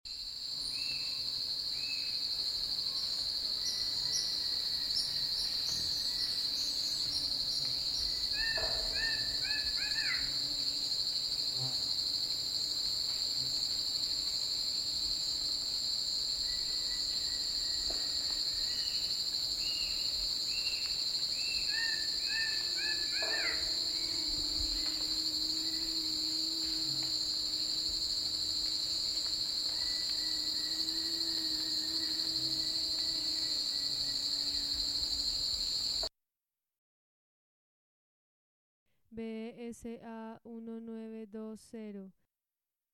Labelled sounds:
Mouse-colored Antshrike (Thamnophilus murinus)